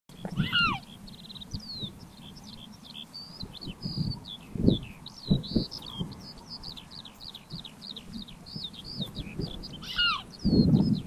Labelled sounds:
Mute Swan (Cygnus olor)
- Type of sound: alarm call
- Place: Dahme-Spreewald (near Heidesee), Brandenburg, Germany
- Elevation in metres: 30
- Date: 2015-03-10 13:51